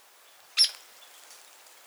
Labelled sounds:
Hairy Woodpecker (Leuconotopicus villosus)
- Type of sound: call
- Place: Mesa Trail, Boulder County, Colorado, United States
- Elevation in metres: 1700
- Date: 2016-01-24 14:45
- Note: A Hairy Woodpecker working a ponderosa pine in the foothills just west of Boulder, Colorado. Note: This is the same bird as in XC301310